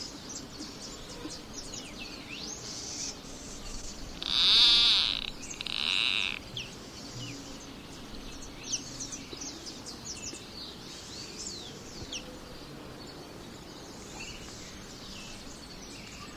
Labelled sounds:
White-tipped Plantcutter (Phytotoma rutila)
- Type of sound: song